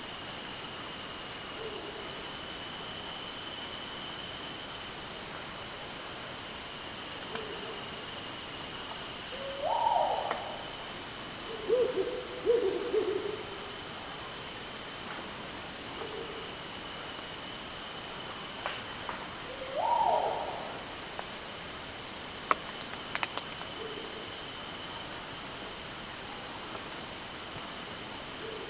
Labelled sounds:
African Wood Owl (Strix woodfordii)
- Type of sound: call